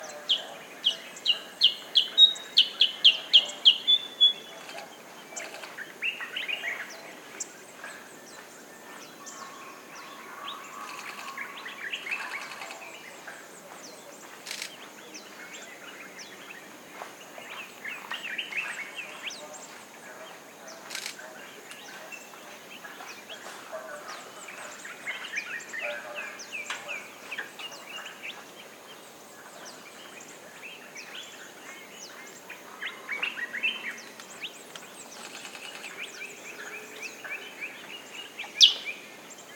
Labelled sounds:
Black-headed Bulbul (Brachypodius melanocephalos)